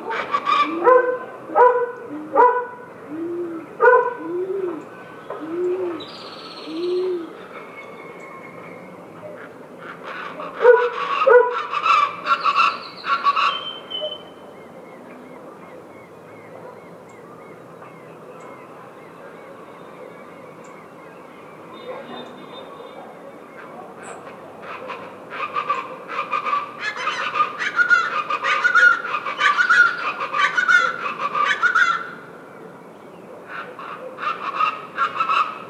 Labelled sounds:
Plain Chachalaca (Ortalis vetula)
- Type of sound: song